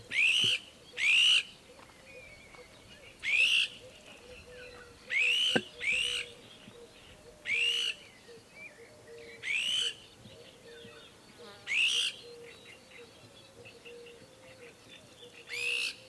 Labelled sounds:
Iberian Magpie (Cyanopica cooki)
- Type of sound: call, flight call
- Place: Campiña Sur (near Llera), Badajoz, Extremadura, Spain
- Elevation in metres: 380
- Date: 2020-05-24 10:00
- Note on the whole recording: Normalized -6db